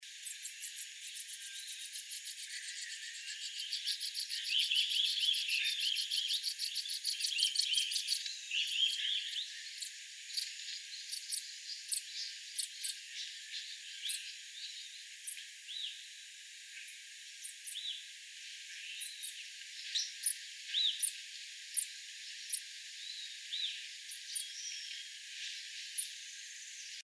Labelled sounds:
Black-faced Dacnis (Dacnis lineata)
- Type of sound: call
- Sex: male
- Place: Predio San Miguel - Elías, Huila, Colombia
- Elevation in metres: 1300
- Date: 2022-01-08 08:30